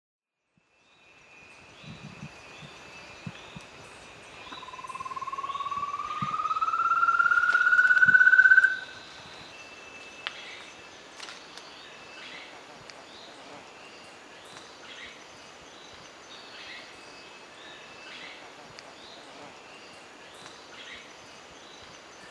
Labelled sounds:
Rufous-tailed Antthrush (Chamaeza ruficauda)
- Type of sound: song
- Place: R.P. Yaguarundi, Misiones, Argentina
- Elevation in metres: 600
- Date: 2008-12-19 12:30
- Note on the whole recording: rta al play-back